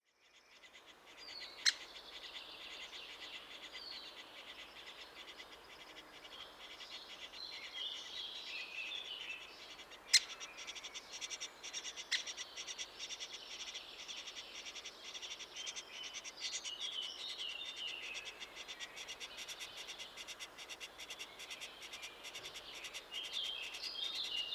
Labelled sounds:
Middle Spotted Woodpecker (Dendrocoptes medius)
- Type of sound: begging call, call
- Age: adult, juvenile
- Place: Tartu, Tartu City, Tartu maakond, Estonia
- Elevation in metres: 60
- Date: 2021-06-05 10:00
- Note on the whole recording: Adult feeding the young and alarming occasionally. HPF